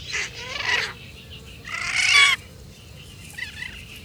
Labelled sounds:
Magnificent Frigatebird (Fregata magnificens)
- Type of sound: begging call
- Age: juvenile
- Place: Ilha do Pontal, Piratininga, Niterói, Brazil
- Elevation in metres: 0
- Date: 2022-01-26 06:00